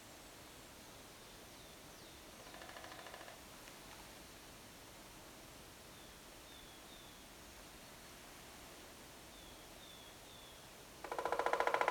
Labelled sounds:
Eurasian Three-toed Woodpecker (Picoides tridactylus)
- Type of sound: drumming